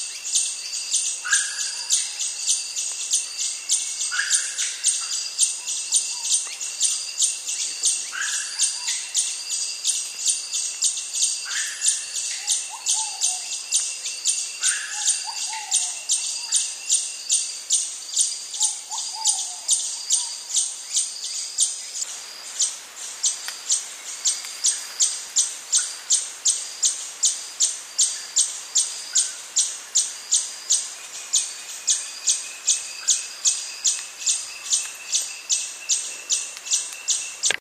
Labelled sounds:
Long-tailed Hermit (Phaethornis superciliosus)
- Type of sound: song